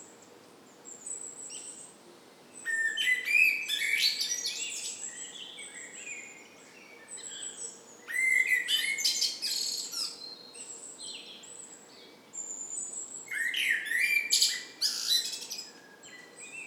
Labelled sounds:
Common Blackbird (Turdus merula)
- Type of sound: song